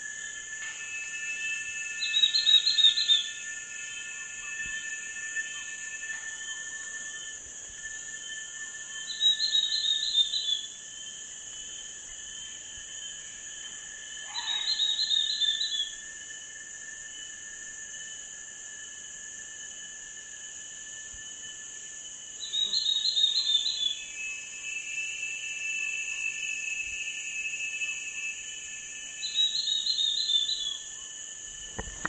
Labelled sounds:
Ferruginous-backed Antbird (Myrmoderus ferrugineus)
- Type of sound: song